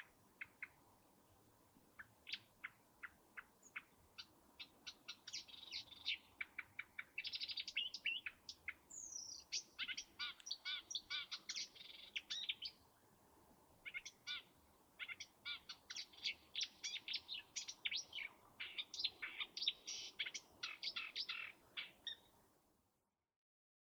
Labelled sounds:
Marsh Warbler (Acrocephalus palustris)
- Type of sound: song